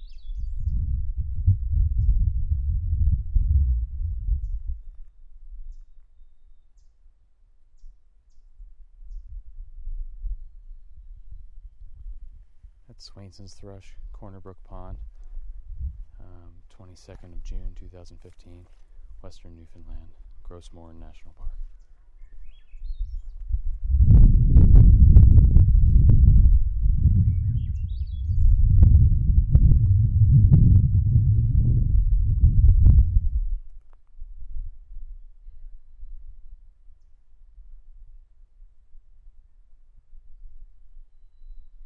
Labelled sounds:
Swainson's Thrush (Catharus ustulatus)
- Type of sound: song